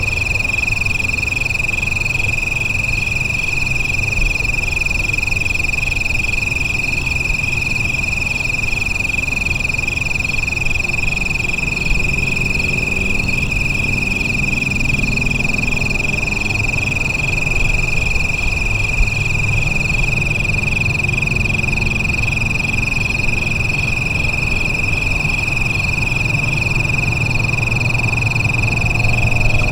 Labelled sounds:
Four-spotted tree cricket (Oecanthus quadripunctatus)
- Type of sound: calling song